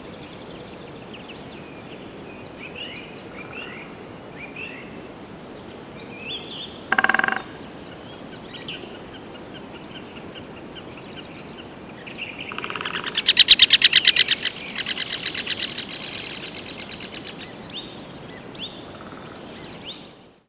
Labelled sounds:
Great Spotted Woodpecker (Dendrocopos major)